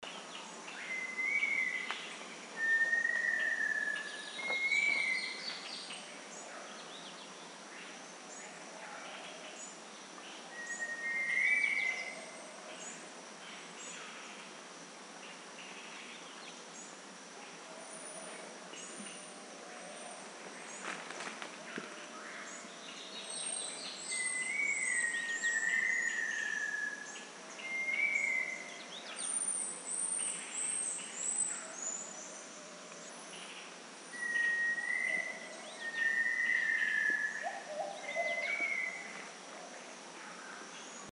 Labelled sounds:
Little Tinamou (Crypturellus soui)
- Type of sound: song
- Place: Near Faz Araçatuba, Lambari D'Oeste, Mato Grosso, Brazil
- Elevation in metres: 220
- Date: 2013-06-21 08:30